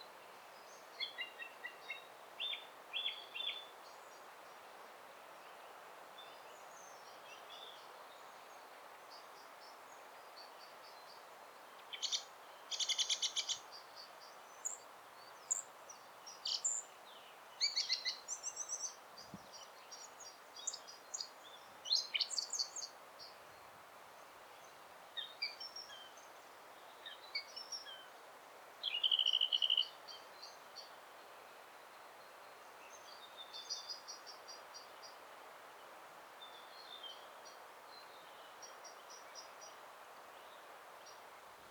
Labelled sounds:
Song Thrush (Turdus philomelos)
- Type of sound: song